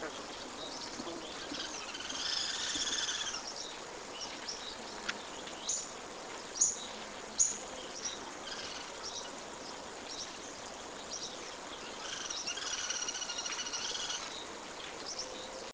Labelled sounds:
Apical Flycatcher (Myiarchus apicalis)
- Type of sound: song